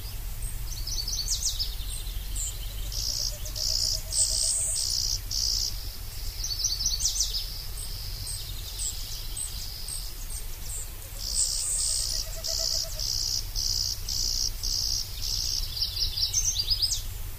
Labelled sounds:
Clay-colored Sparrow (Spizella pallida)
- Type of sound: song